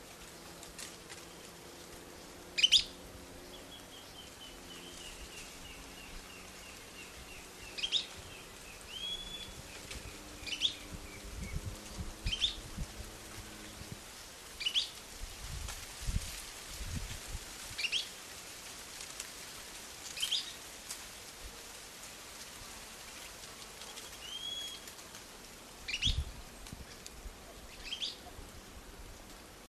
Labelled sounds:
Tawny-crowned Pygmy Tyrant (Euscarthmus meloryphus)
- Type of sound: song